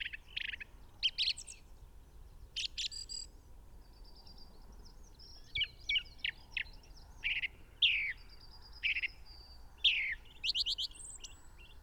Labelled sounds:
Song Thrush (Turdus philomelos)
- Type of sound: song